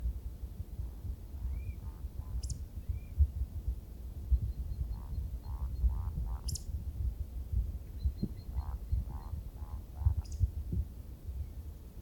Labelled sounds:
Eurasian Woodcock (Scolopax rusticola)
- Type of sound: song
- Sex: male
- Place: Bergen, Bergen, Vestland, Norway
- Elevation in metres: 10
- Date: 2023-06-20 23:30